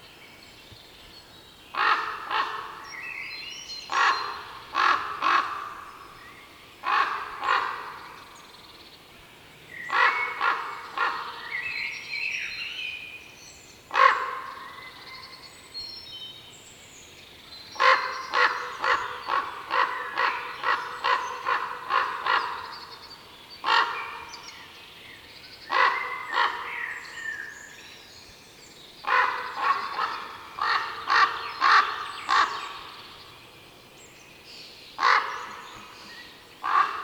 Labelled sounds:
Northern Raven (Corvus corax)